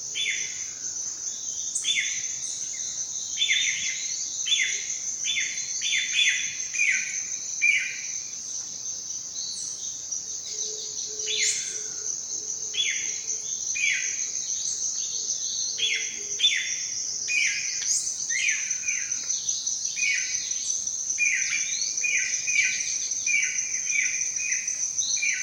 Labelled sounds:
Scarlet-rumped Cacique (Cacicus microrhynchus)
- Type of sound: song